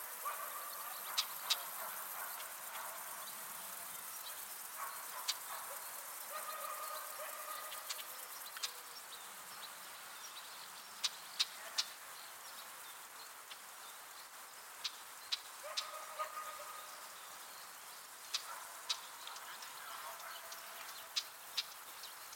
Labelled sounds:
Red-backed Shrike (Lanius collurio)
- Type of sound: alarm call
- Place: Verkių seniūnija (near Vilnius), Vilniaus miesto savivaldybė, Vilnius County, Lithuania
- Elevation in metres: 110
- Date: 2014-07-05 16:42
- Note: After I chased away the cat one of the adults, I cannot remember well but think was the male, stayed nearby perched in an electric line vocalising this